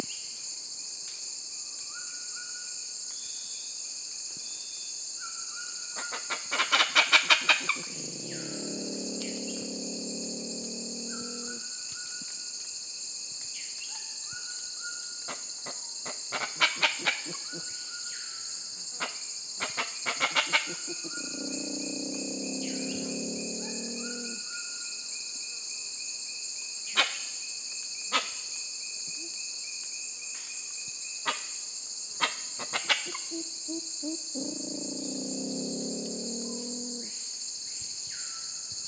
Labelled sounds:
Pale-winged Trumpeter (Psophia leucoptera)
- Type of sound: song
- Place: Reserva Natural Palmarí, Rio Javarí, AM, Brazil
- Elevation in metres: 80
- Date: 2018-09-06 17:30